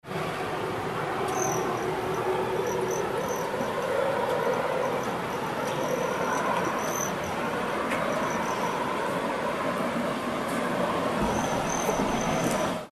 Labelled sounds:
Broad-tailed Hummingbird (Selasphorus platycercus)
- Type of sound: flight call, mechanical wing sound
- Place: Mission Viejo, Orange County, California, United States
- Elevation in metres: 200
- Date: 2016-08-20 17:45